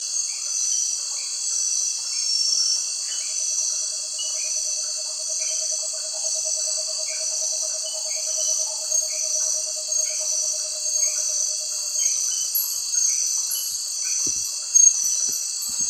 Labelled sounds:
Tawny-bellied Screech Owl (Megascops watsonii)
- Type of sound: song
- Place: Kourou, piste de la Montagne Plomb, French Guiana
- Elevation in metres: 10
- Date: 2019-04-29 20:00